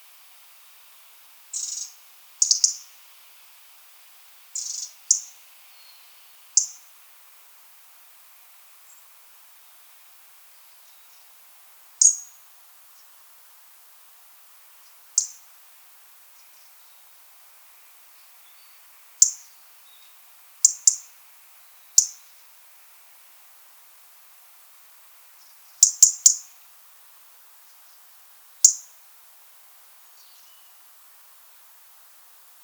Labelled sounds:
European Robin (Erithacus rubecula)
- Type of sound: call